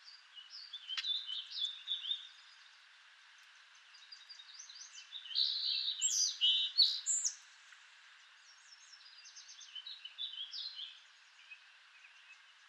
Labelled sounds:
Song Sparrow (Melospiza melodia)
- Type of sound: song